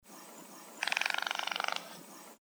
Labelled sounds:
Flappet Lark (Mirafra rufocinnamomea)
- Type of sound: wing noise
- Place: Ntoroko, Ntoroko, Western Region, Uganda
- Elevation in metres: 650
- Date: 2015-03-06 16:30
- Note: Habitat: shrubland, acacia savanna